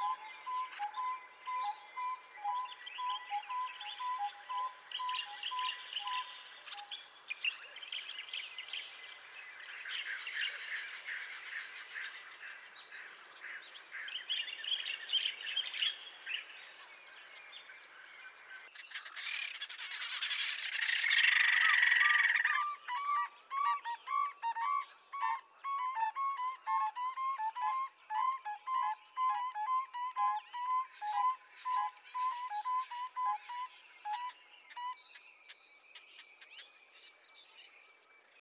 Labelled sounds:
Vieillot's Barbet (Lybius vieilloti)
- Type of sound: song